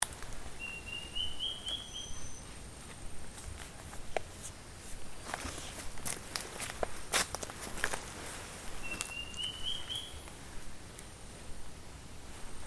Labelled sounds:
Square-tailed Drongo-Cuckoo (Surniculus lugubris)
- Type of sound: alarm call
- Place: first point count, Teak plantation, Vientiane Prefecture, Laos
- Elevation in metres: 200
- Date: 2018-11-09 07:00
- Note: Same male as XC497018, just a few seconds later